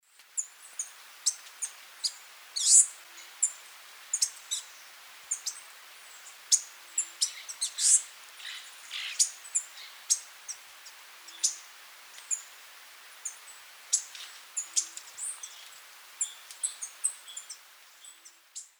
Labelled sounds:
Citrine Warbler (Myiothlypis luteoviridis)
- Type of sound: call
- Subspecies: luteoviridis
- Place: Napo: upper Cordillera de los Huacamayos, Ecuador
- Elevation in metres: 2200
- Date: 1995-03-31